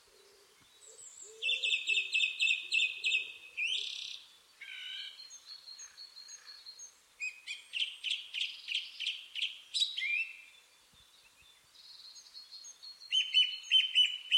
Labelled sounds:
Song Thrush (Turdus philomelos)
- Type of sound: song
- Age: adult
- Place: Arrondissement de Poitiers (near Ligugé), Vienne, Nouvelle-Aquitaine, France
- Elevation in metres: 120
- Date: 2006-05-07 08:00
- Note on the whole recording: Bois de Givray